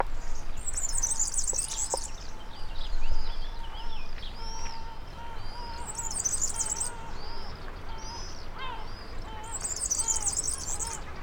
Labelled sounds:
European Serin (Serinus serinus)
- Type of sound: song
- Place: Parco Adriano, Italy
- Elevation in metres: 20
- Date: 2021-07-01 07:30